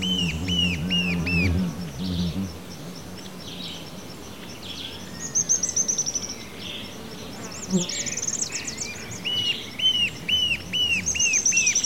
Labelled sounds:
Narrow-billed Woodcreeper (Lepidocolaptes angustirostris)
- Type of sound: song